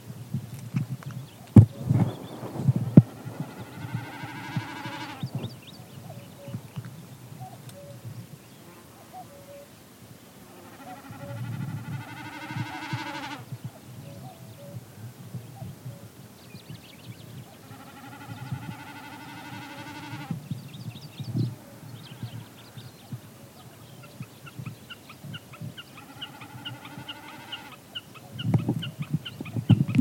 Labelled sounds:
Common Snipe (Gallinago gallinago)
- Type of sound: song